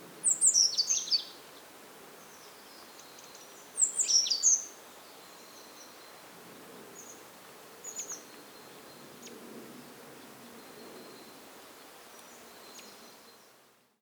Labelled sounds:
African Blue Tit (Cyanistes teneriffae)
- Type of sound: call